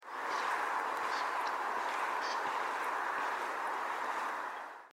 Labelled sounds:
Common Snipe (Gallinago gallinago)
- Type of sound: flight call
- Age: adult
- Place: Estuário do Âncora, Caminha, Viana do Castelo, Portugal
- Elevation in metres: 0
- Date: 2022-12-09 17:39